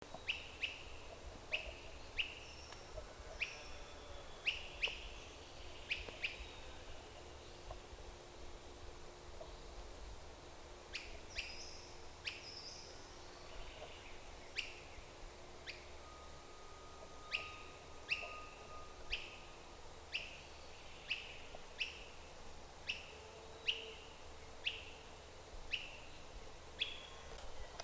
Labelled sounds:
Brown-crested Flycatcher (Myiarchus tyrannulus)
- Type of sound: call
- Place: Eunápolis, Bahia, Brazil
- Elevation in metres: 200
- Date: 2013-08-15 06:30
- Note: FCF0956 - Fonoteca Casa da Floresta